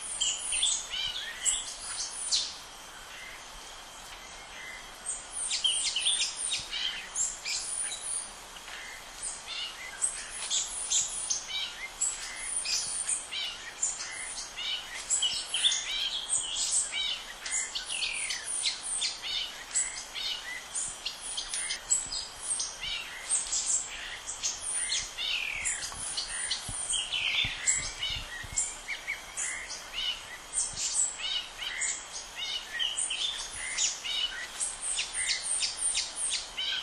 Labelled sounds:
Violaceous Euphonia (Euphonia violacea)
- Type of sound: song